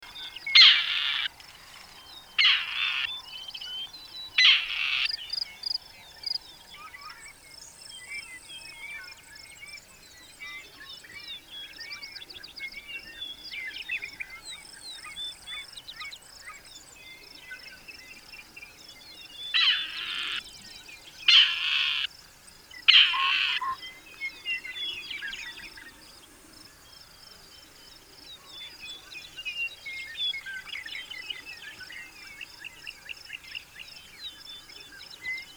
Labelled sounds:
Grey Partridge (Perdix perdix)
- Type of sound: song
- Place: Saco, Phillips Co., Montana, United States
- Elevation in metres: 700
- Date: 2014-05-26 20:30
- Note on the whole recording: natural vocalization; song from an unseen bird in a wet grassy pasture surrounded by drier grasslands and agriculture